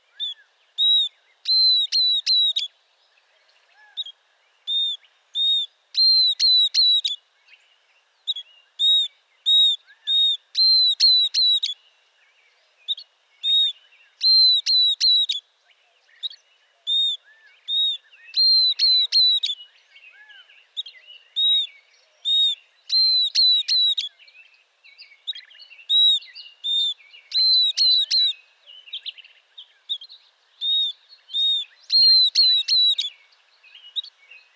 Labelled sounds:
Northern Beardless Tyrannulet (Camptostoma imberbe)
- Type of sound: dawn song